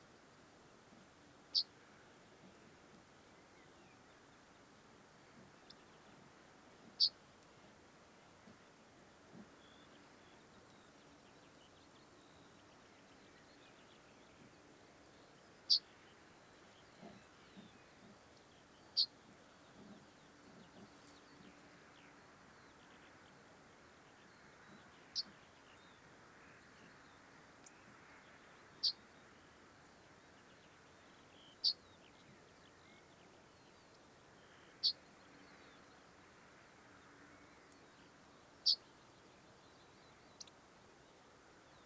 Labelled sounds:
Yellowhammer (Emberiza citrinella)
- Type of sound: call
- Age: adult
- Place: Gmina Góra (near Radosław), Góra County, Lower Silesian Voivodeship, Poland
- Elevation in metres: 80
- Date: 2023-04-06 08:15
- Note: Tree line along a gravel road adjacent to coniferous forest and meadows. No edit